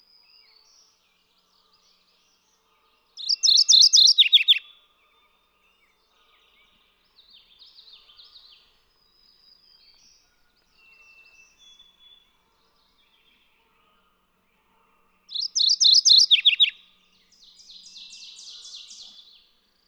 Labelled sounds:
Mourning Warbler (Geothlypis philadelphia)
- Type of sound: song